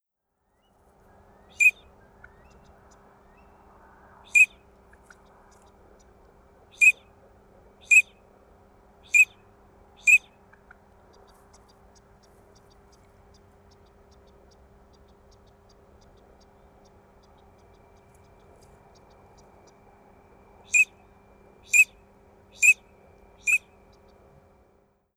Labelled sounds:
Eurasian Teal (Anas crecca)
- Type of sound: call
- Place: Umeå stad, Västerbottens län, Sweden
- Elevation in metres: 10
- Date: 2021-05-12 20:00